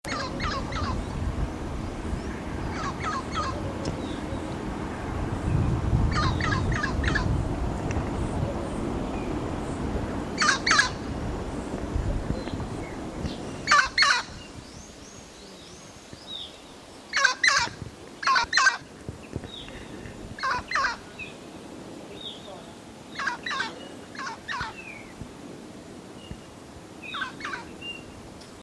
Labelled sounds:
Red-browed Amazon (Amazona rhodocorytha)
- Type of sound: song
- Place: Santa Teresa, Espirito Santo, Brazil
- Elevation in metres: 650
- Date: 2013-02-04 08:00